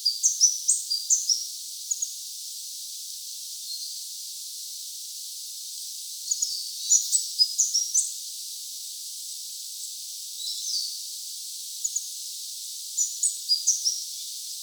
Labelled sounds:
Pemba White-eye (Zosterops vaughani)
- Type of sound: song